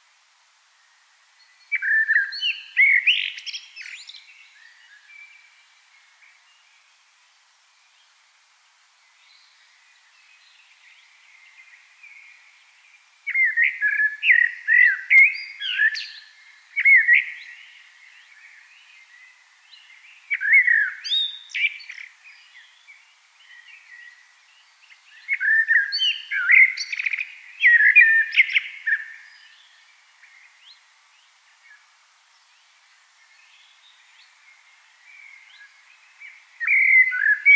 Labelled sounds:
Common Blackbird (Turdus merula)
- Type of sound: song